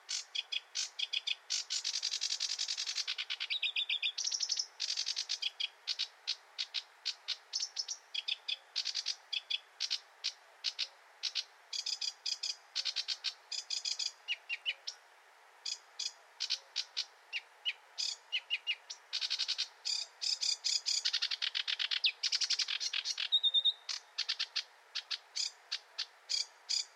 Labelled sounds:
Sedge Warbler (Acrocephalus schoenobaenus)
- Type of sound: song